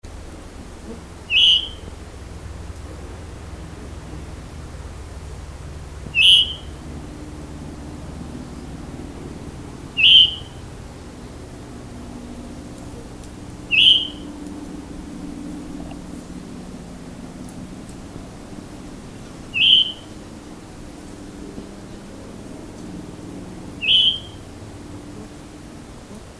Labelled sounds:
Veery (Catharus fuscescens)
- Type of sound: call, song
- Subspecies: fuscescens
- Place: Cherohala Skyway, Huckleberry Knob, Nantahala National Forest, North Carolina, United States
- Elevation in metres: 1650
- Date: 2011-05-29